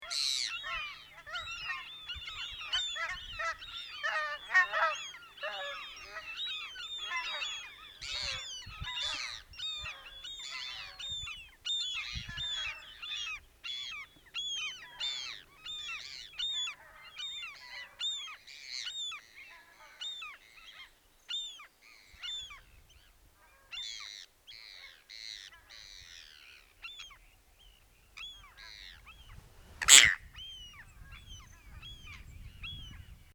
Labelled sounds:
Short-billed Gull (Larus brachyrhynchus)
- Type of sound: alarm call, call, flight call
- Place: Beluga--North Bog, Kenai Peninsula Borough, Alaska, United States
- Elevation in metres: 40
- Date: 2015-05-20 13:00
- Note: Natural vocalizations from a group mobbing event. Mew Gull, Bonaparte's Gull, and briefly Arctic Tern mobbing a Bald Eagle flying over a black spruce bog, home to lots of nesting gulls, terns, and shorebirds. Recording not modified